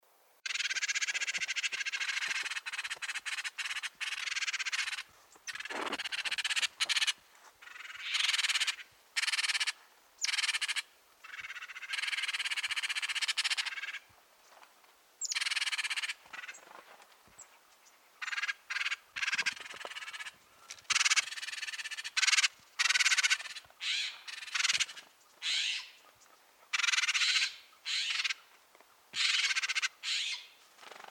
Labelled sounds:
Juniper Titmouse (Baeolophus ridgwayi)
- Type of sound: call, song
- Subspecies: zaleptus
- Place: Hunter Mountain, Death Valley National Park, Inyo County, United States
- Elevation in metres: 2000
- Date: 1999-10-04 09:00
- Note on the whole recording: calls and songs of pair; some wind problems